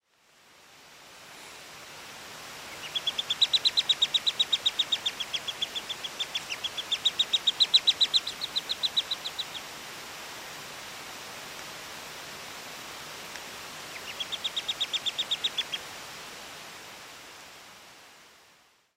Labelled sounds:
Elliot's Storm Petrel (Oceanites gracilis)
- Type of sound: begging call, call, hatchling or nestling
- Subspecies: gracilis
- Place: Pampa Hermosa, Tarapacá, Chile
- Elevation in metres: 900
- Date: 2020-01-06 23:00
- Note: Chick calling from inside a burrow in a saltpeter crevice. Record was obtained after playing Markham's storm-petrel call